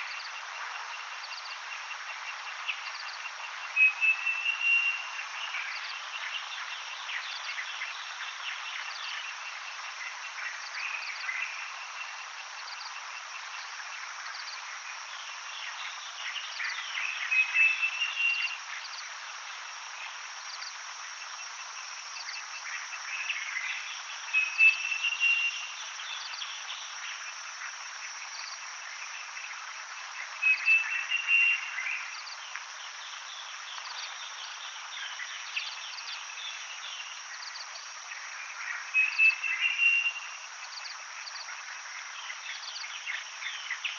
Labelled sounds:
Scaly-breasted Illadopsis (Illadopsis albipectus)
- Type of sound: song